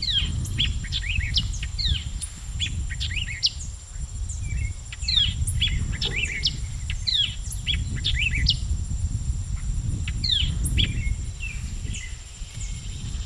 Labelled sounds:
White-eyed Vireo (Vireo griseus)
- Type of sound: song